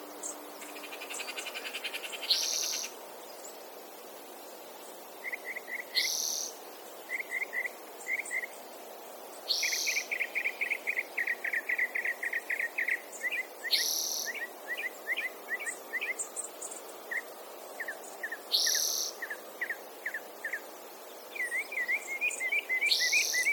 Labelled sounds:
Northern Mockingbird (Mimus polyglottos)
- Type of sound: song
- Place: Yolo Bypass Wildlife Area, Yolo County, California, United States
- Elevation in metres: 10
- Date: 2020-06-12 07:30